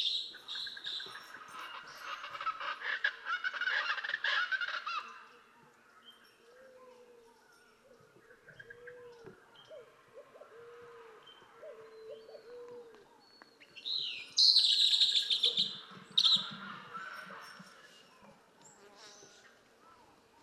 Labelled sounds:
Rufous-bellied Chachalaca (Ortalis wagleri)